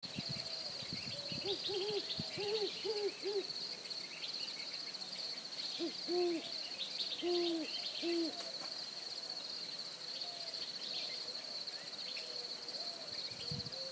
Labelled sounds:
Great Horned Owl (Bubo virginianus)
- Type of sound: call, duet
- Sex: female, male
- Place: Cibola, La Paz, Arizona, United States
- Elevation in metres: 70
- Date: 2013-05-28 05:00